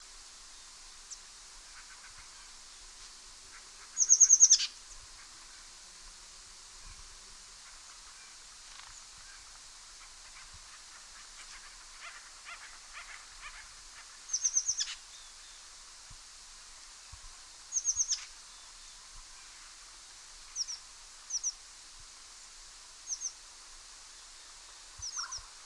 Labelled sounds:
Oak Titmouse (Baeolophus inornatus)
- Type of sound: call
- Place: Mount Laguna, CA, United States
- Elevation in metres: 1400
- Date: 2007-02-21 08:15
- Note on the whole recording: ID certainty 100%. (Archiv. tape 501 side A track 74 seq. A)